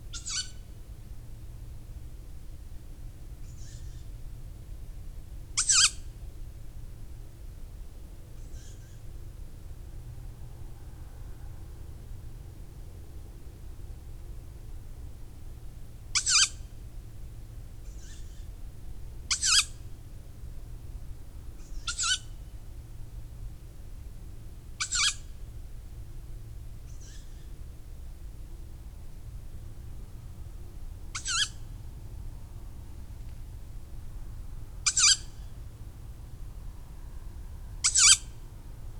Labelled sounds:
Tawny Owl (Strix aluco)
- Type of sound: call